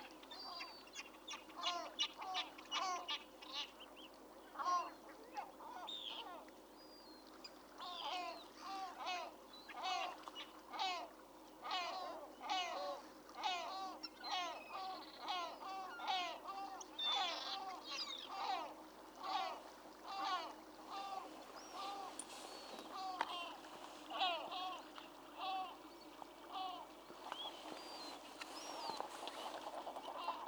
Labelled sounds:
Glaucous Gull (Larus hyperboreus)